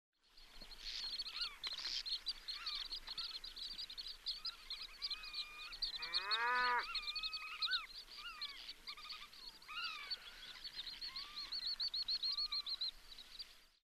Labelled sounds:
Little Stint (Calidris minuta)
- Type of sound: call
- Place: Korghalzyn, Kazakhstan
- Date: 2023-05-28 17:30